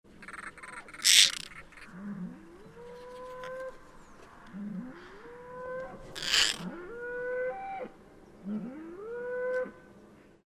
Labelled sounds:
European Roller (Coracias garrulus)
- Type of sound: flight call
- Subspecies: garrulus
- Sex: male
- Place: Poland
- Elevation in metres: 100
- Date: 2014-07-20 5:00
- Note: In the flight chasing one of stranger male in the presence of female